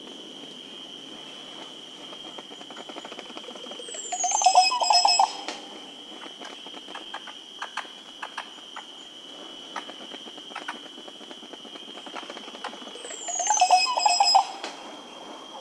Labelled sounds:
Green Oropendola (Psarocolius viridis)